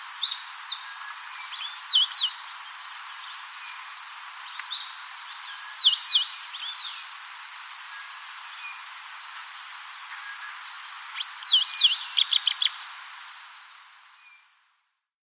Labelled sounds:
African Pied Wagtail (Motacilla aguimp)
- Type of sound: song
- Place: Port Alfred, Eastern Cape, South Africa
- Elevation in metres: 0
- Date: 2015-05-27 10:21